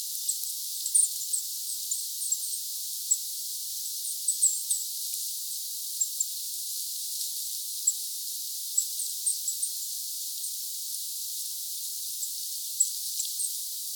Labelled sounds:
Golden-crowned Kinglet (Regulus satrapa)
- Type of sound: call
- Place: Deep Run Preserve (near Old Bridge), Middlesex County, New Jersey, United States
- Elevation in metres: 0
- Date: 2022-01-21 08:00